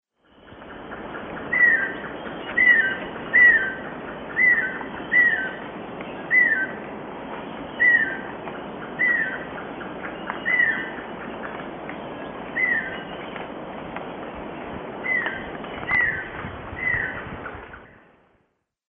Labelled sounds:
Subtropical Cacique (Cacicus uropygialis)
- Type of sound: call, calls
- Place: Napo: 'Cabañas San Isidro', 1-2 km SW Cosanga, Ecuador
- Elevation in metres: 2050